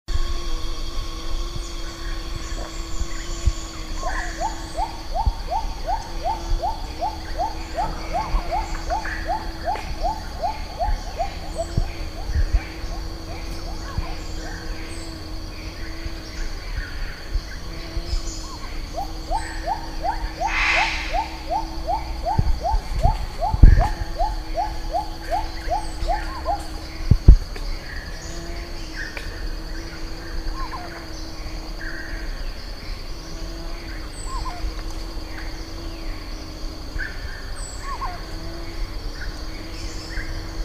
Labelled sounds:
Amboyna Cuckoo-Dove (Macropygia amboinensis)
- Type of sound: song
- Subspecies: amboinensis
- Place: Seram, Indonesia